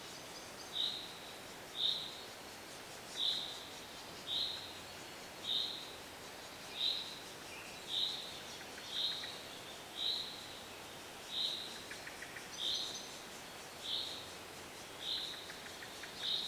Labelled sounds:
Common Chaffinch (Fringilla coelebs)
- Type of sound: call, "rain call"
- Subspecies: coelebs
- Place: Szokolya, Vác District, Pest County, Hungary
- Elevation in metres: 360
- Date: 2012-05-27 11:10